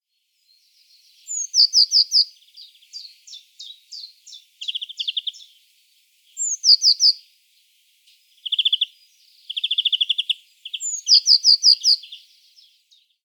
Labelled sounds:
Eurasian Blue Tit (Cyanistes caeruleus)
- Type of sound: call
- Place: Heide-Ruesdorf, Dithmarschen, Schleswig-Holstein, Germany
- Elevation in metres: 7
- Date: 2011-04-16